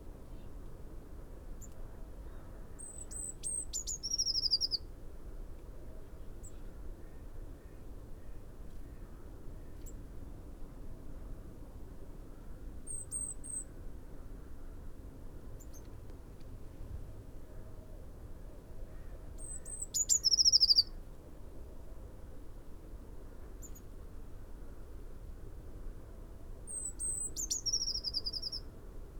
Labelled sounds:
Eurasian Blue Tit (Cyanistes caeruleus)
- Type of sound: call